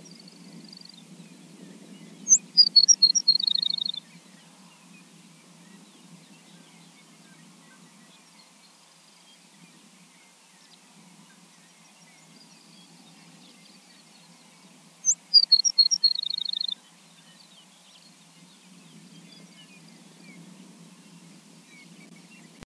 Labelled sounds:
Baird's Sparrow (Centronyx bairdii)
- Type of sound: song